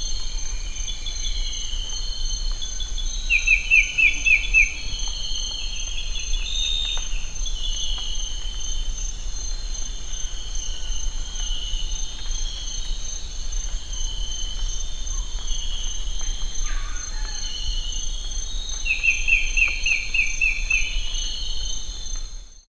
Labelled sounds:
Black-headed Antbird (Percnostola rufifrons)
- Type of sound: song